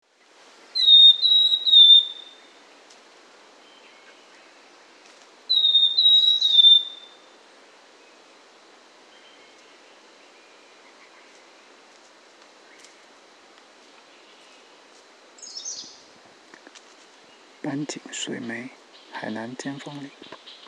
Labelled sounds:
Spot-necked Babbler (Stachyris strialata)
- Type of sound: song
- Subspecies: swinhoei
- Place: Jianfengling Nature Reserve, Hainan Island, China
- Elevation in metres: 950
- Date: 2022-01-22 16:30